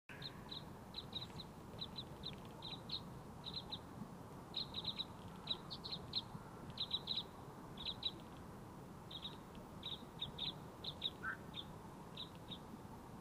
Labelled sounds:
Red Crossbill (Loxia curvirostra)
- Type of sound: flight call
- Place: Oder-Spree (near Spreenhagen), Brandenburg, Germany
- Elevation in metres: 40
- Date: 2015-11-01 08:05